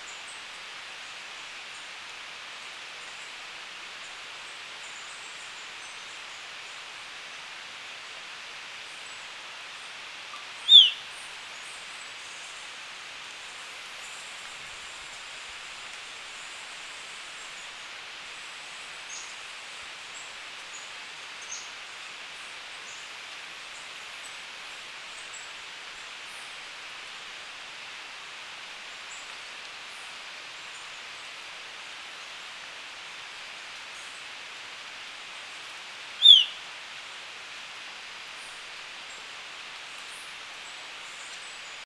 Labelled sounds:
Ochre-breasted Antpitta (Grallaricula flavirostris)
- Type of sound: song